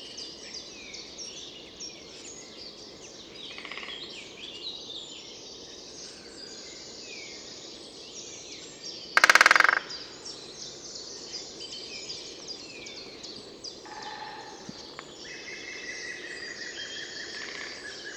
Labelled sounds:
Great Spotted Woodpecker (Dendrocopos major)
- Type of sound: drumming